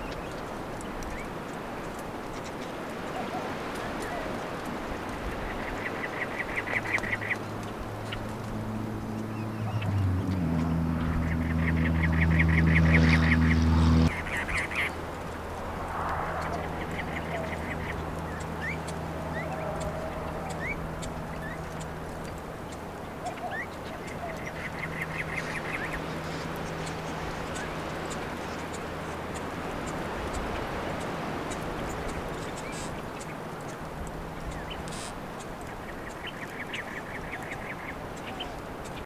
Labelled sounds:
Cactus Wren (Campylorhynchus brunneicapillus)